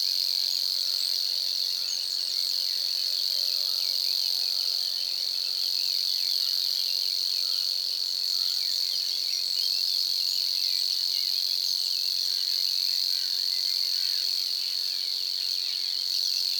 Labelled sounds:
Savi's Warbler (Locustella luscinioides)